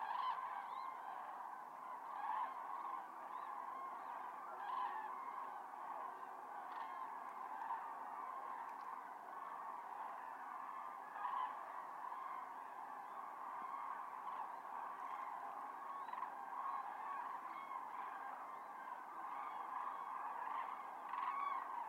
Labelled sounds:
Common Crane (Grus grus)